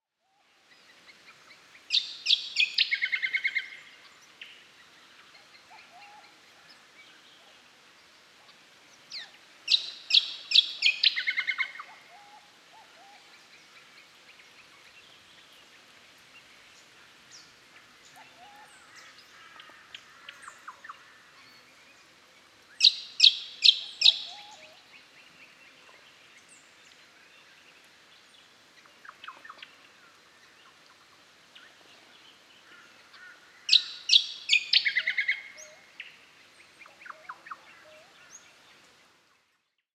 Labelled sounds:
Brown Honeyeater (Lichmera indistincta)
- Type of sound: song
- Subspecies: ocularis
- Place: Coen River, Oyala Thumotang National Park, Queensland, Australia
- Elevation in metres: 80
- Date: 2018-08-31 09:30